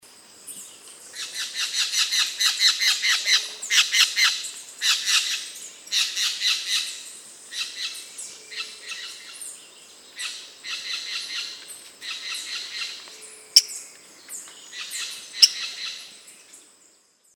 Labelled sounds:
Plain Parakeet (Brotogeris tirica)
- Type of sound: call
- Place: Paratí. Patrimônio, Brazil
- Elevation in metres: 50
- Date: 2003-11-10 08:06
- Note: Humid forest on the foothills of the coastal escarpment. This is Call B in our DVD-ROM 'Birds of Brazil'